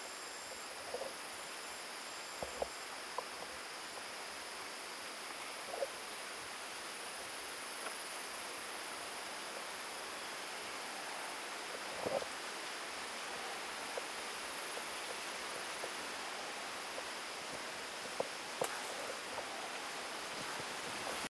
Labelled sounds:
Scale-feathered Malkoha (Dasylophus cumingi)
- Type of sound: call